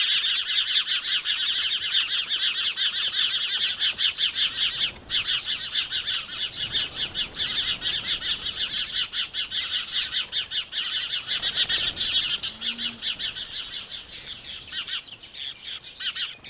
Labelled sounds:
House Sparrow (Passer domesticus)